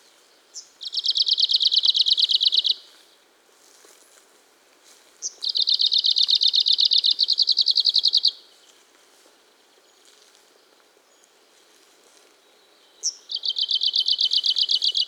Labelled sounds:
Arctic Warbler (Phylloscopus borealis)
- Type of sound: song
- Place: Kabansk, Kabansky District, Buryatiya Republits, Russian Federation
- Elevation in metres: 460
- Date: 2019-06-21 05:00